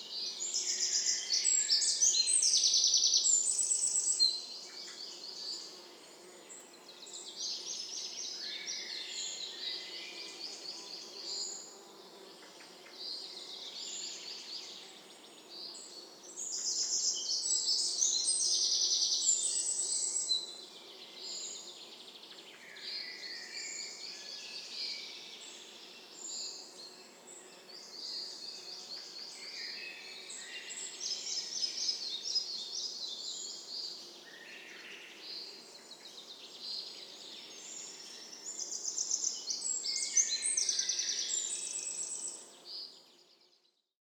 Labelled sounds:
Eurasian Wren (Troglodytes troglodytes)
- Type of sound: song